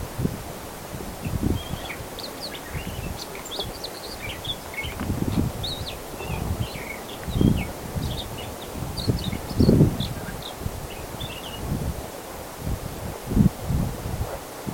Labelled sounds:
White-crowned Wheatear (Oenanthe leucopyga)
- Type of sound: song